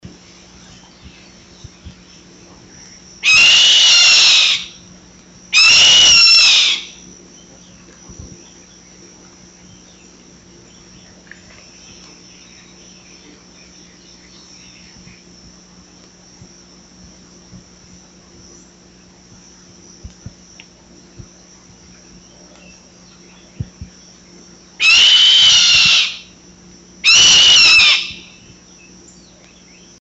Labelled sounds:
Grey-backed Hawk (Pseudastur occidentalis)
- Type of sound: Call
- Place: El Tutumo, Peru
- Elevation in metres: 350
- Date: 2009-12-18 8:00